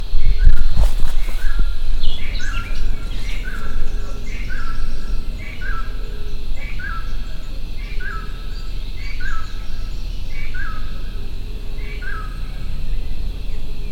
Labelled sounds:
Bearded Wood Partridge (Dendrortyx barbatus)
- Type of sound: song
- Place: Coatepec, Coatepec, Veracruz, Mexico
- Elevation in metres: 1360
- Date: 2007-06-03 08:00
- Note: 3 individuals seen